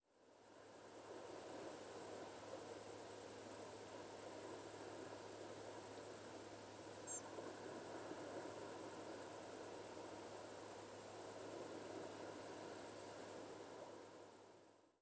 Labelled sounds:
Spotted Flycatcher (Muscicapa striata)
- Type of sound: nocturnal flight call
- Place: Landsort, Nynäshamn Municipality, Stockholms län, Sweden
- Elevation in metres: 10
- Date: 2022-08-28 00:30